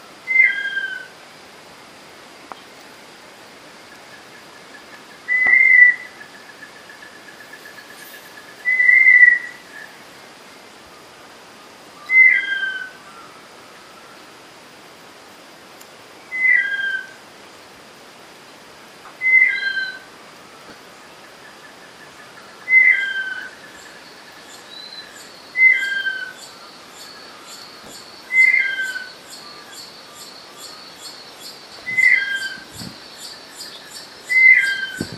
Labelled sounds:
Little Tinamou (Crypturellus soui)
- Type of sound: song
- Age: adult
- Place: Britânia, Goiás, Brazil
- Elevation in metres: 280
- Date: 2019-10-05 17:46